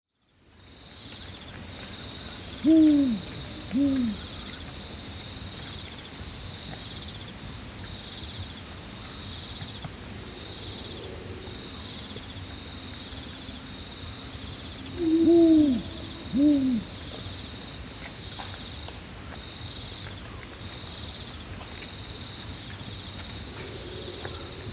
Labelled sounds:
Spotted Eagle-Owl (Bubo africanus)
- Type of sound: song
- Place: Northern Tuli Game Reserve, Botswana
- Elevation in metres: 550
- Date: 2023-09-08 05:00